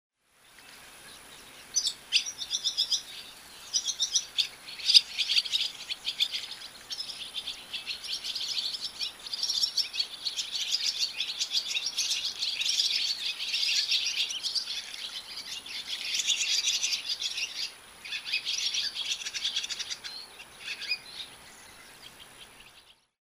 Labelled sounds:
Barn Swallow (Hirundo rustica)
- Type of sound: call
- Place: Lake Apopka Wildlife Drive, Orange County, Florida, United States
- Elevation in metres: 20
- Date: 2018-05-13 13:59
- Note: dozen under bridge where I presume they nest